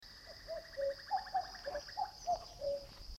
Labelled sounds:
Common Cuckoo (Cuculus canorus)
- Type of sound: call
- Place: 20th Mile, Pedong, West Bengal, India
- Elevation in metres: 1700
- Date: 2016-06-01 08:00